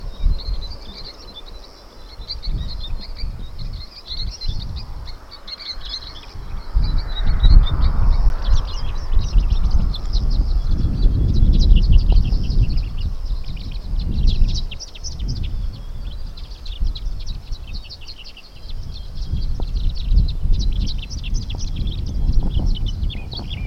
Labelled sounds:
Melodious Lark (Mirafra cheniana)
- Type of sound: call, song
- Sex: male
- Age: adult
- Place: Praalhoek, Jagersfontein rd, Bloemfontein, Free State, South Africa
- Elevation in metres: 1400
- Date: 2020-12-23 08:00
- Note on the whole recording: imitate other birds